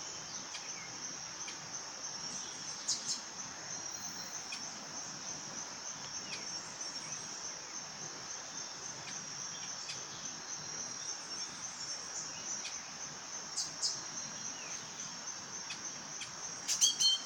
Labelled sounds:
Red-crowned Ant Tanager (Habia rubica)
- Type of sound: call